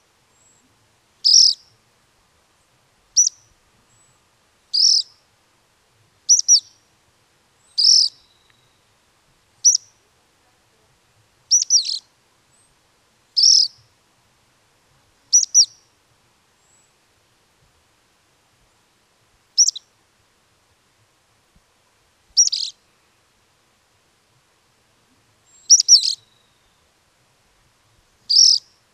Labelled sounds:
Black Phoebe (Sayornis nigricans)
- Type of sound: song